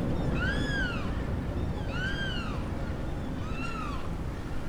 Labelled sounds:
Limpkin (Aramus guarauna)
- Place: Buenos Aires, Comuna 1, Buenos Aires, Argentina
- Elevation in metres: 10
- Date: 2022-12-01 13:00